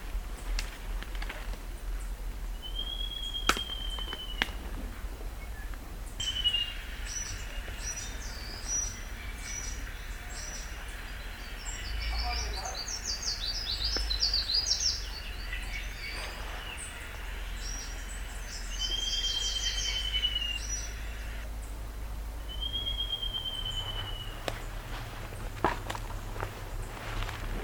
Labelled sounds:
Slaty-crowned Antpitta (Grallaricula nana)
- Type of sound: song